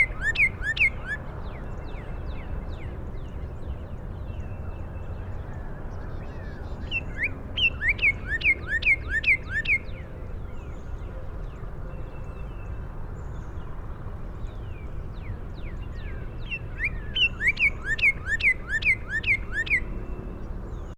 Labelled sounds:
Northern Cardinal (Cardinalis cardinalis)
- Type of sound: song